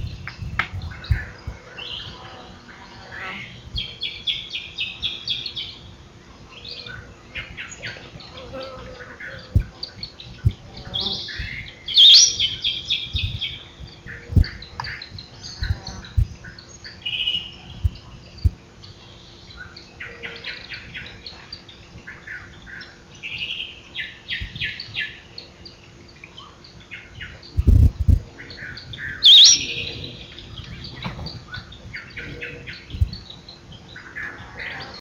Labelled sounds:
Andean Tinamou (Nothoprocta pentlandii)
- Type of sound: call
- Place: Refugio de Vida Silvestre Laquipampa, Peru
- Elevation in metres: 300
- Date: 2008-07-12 8:00